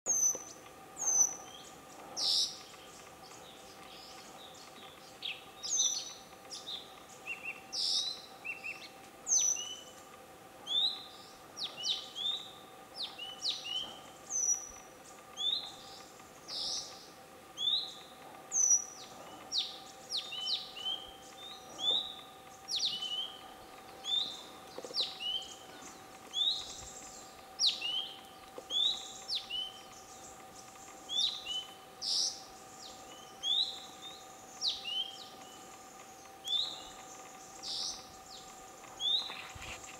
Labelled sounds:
Orange-bellied Leafbird (Chloropsis hardwickii)
- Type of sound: call
- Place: Tambon Ban Luang, Amphoe Chom Thong, Chang Wat Chiang Mai, Thailand
- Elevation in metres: 1600
- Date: 2018-01-01 08:00